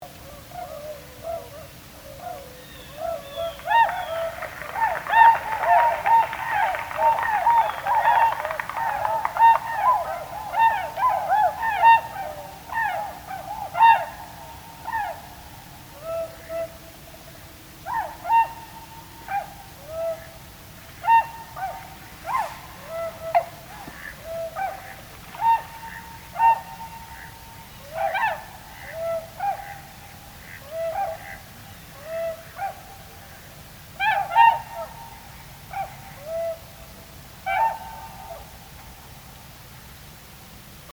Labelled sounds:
Tundra Swan (Cygnus columbianus)
- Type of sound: call
- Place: Mason Neck State Park, Fairfax County, Virginia, United States
- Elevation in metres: 0
- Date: 2018-11-30 11:00
- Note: About 70 birds about 200ft away in a small marshy bay. Same individuals as XC446778. Also wing flapping on water can be heard